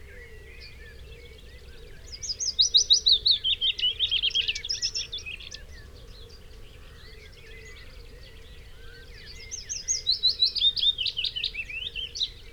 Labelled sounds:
Willow Warbler (Phylloscopus trochilus)
- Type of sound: song